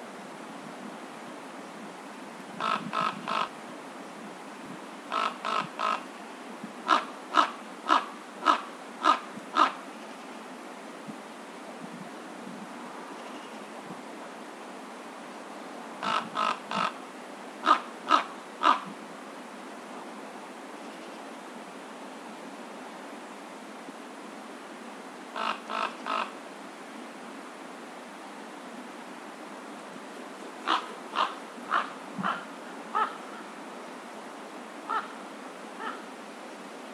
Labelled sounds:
Northern Raven (Corvus corax)